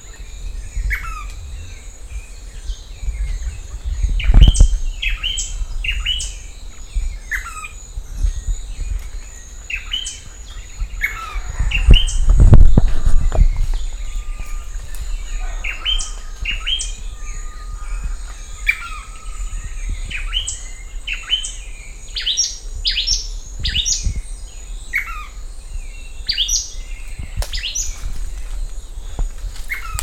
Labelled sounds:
Riverside Wren (Cantorchilus semibadius)
- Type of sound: song